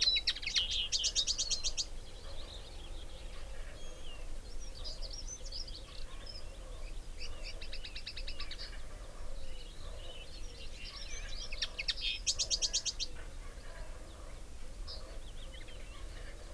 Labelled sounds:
Common Linnet (Linaria cannabina)
- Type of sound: song